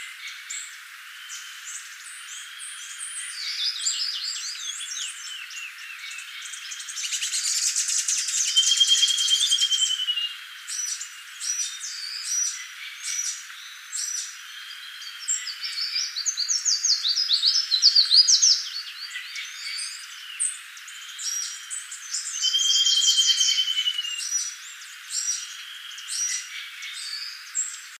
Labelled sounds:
Slaty-crowned Antpitta (Grallaricula nana)
- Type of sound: song